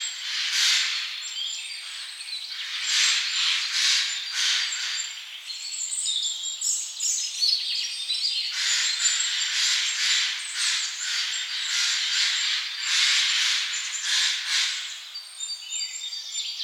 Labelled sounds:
Eurasian Jay (Garrulus glandarius)
- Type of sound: call
- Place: Fontaine-le-Comte, Vienne, Nouvelle-Aquitaine, France
- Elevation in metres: 140
- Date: 2021-03-04 10:17
- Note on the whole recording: Zoom F2 BT + 1x EM272